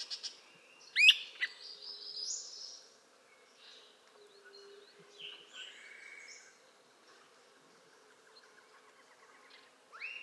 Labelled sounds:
Nutting's Flycatcher (Myiarchus nuttingi)
- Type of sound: call
- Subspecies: inquietus
- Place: Pichilingue Road, Sinaloa, Mexico
- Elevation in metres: 200
- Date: 2019-04-18 08:03
- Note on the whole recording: interaction calls accompanying physical interactions of three or four birds; some standard calls at the start, the 'good stuff' coming after about 2:55 with intense interactions after 3:40